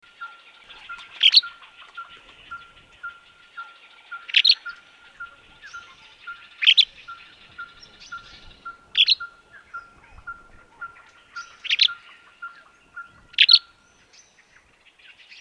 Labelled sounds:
Brown-tailed Rock Chat (Oenanthe scotocerca)
- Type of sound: song
- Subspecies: turkana
- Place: Sof Omar, Ethiopia
- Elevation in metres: 1200
- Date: 2015-01-01 06:30
- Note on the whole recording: songs in response to playback from one of a pair perched low in dense roadside thornscrub on rocky terrain